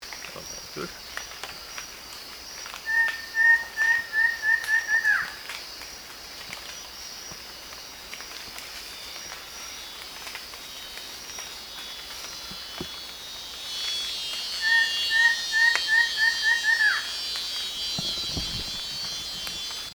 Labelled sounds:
Plain-winged Antshrike (Thamnophilus schistaceus)
- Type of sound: song
- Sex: male
- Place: Cristalino Jungle Lodge, Alta Floresta, Mato Grosso, Brazil
- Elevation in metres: 260
- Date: 2018-09-24 06:00
- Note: About 20ft away near edge of terra firme forest